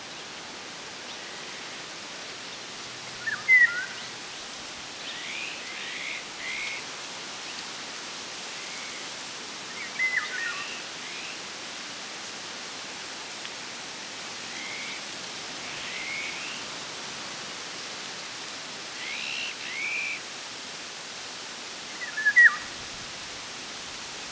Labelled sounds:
Eurasian Golden Oriole (Oriolus oriolus)
- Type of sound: song
- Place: Conceição de Tavira, Tavira, Faro, Portugal
- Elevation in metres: 40
- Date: 2019-05-10 17:11